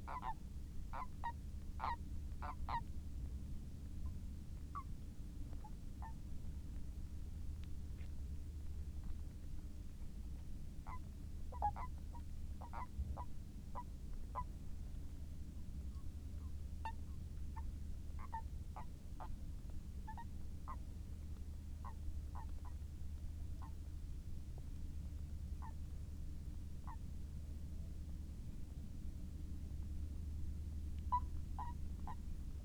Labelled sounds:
Common Toad (Bufo bufo)
- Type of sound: advertisement call